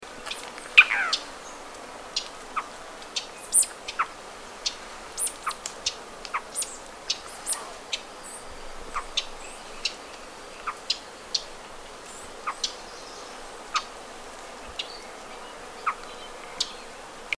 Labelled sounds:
Blue Mockingbird (Melanotis caerulescens)
- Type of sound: call
- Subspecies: caerulescens
- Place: NE slope Volcan de Fuego, Jalisco, Mexico
- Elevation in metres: 2000
- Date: 2015-04-05 14:11